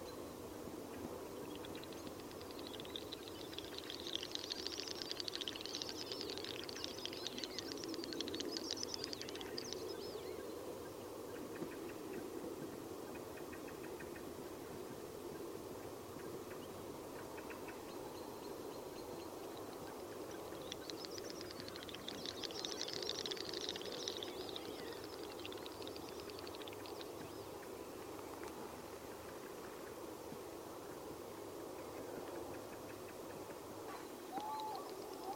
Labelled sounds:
Great Snipe (Gallinago media)
- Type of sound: song